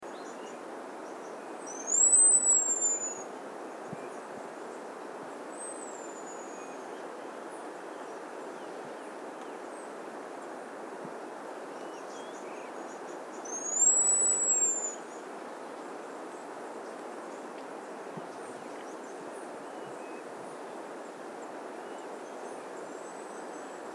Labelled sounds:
Barred Fruiteater (Pipreola arcuata)
- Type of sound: call, song
- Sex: female
- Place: Concepcion, Junín, Peru
- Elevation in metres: 2900
- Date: 2013-10-05 16:21
- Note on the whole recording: Female, intervals shorter. Highpass 250Hz, volume up